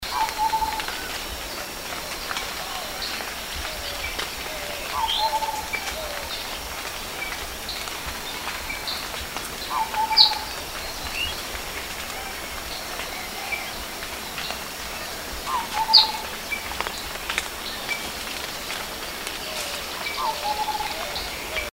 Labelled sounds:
White-browed Scimitar Babbler (Pomatorhinus schisticeps)
- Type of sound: song
- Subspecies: cryptanthus
- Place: Tea plantation, Golaghat, Assam, India
- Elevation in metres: 80
- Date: 2012-11-25 15:30
- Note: Unseen bird in bamboo